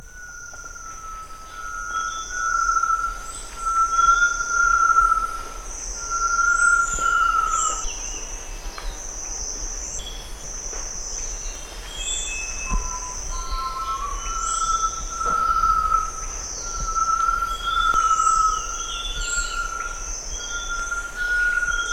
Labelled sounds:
Great Tinamou (Tinamus major)
- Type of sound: song
- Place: Darien Cana, Panama
- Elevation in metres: 600
- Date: 1995-04-15 18:00
- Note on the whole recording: ID certainty 100%. (Archiv. tape 28 side B track 14 seq. A)